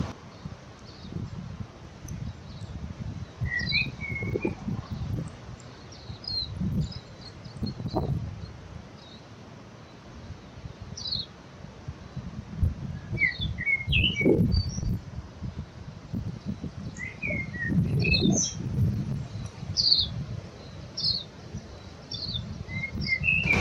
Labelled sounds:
Common Blackbird (Turdus merula)
- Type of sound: song
- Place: Lake Pearson, Selwyn District, Canterbury, New Zealand
- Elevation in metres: 600
- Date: 2019-10-09 08:30
- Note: The audio was edited